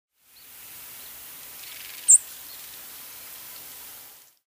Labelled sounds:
Golden-crowned Sparrow (Zonotrichia atricapilla)
- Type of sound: flight call
- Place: Big Laguna Lake, Cleveland National Forest (near Mount Laguna), San Diego County, California, United States
- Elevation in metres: 1600
- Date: 2018-11-03 07:48